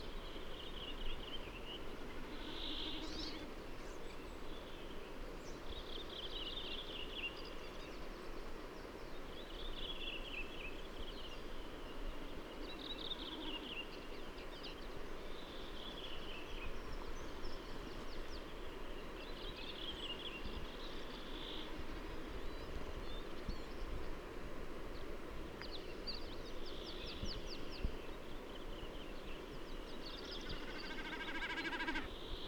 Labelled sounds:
Common Snipe (Gallinago gallinago)
- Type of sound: song, wingbeats
- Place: Sandvika, Lierne, Trøndelag, Norway
- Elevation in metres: 500
- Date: 2021-05-19 10:10